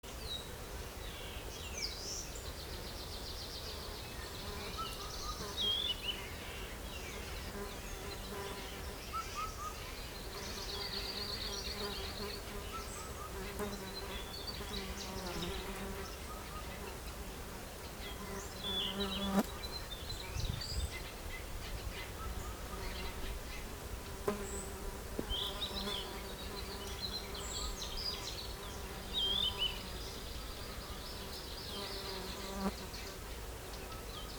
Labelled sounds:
Arctic Warbler (Phylloscopus borealis)
- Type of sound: song
- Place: Khasanskiy rayon, Primorskiy kray, Russian Federation
- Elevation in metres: 130
- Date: 2016-05-18 10:00